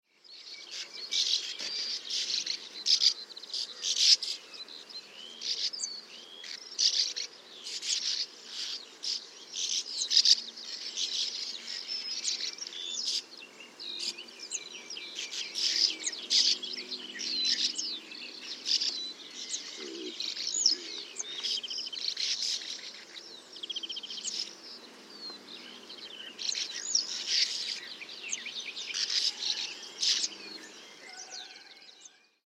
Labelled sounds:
Sand Martin (Riparia riparia)
- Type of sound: call, flight call
- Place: Embalse da Fervenza, Brandomil, Zas, Galicia, Spain
- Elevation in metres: 280
- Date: 2023-06-11 10:30